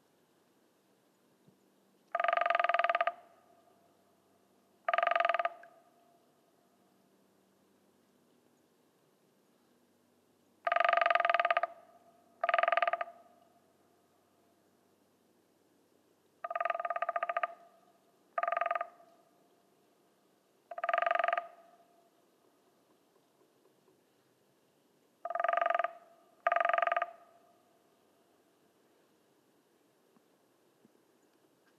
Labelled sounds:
Arizona Woodpecker (Leuconotopicus arizonae)
- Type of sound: drumming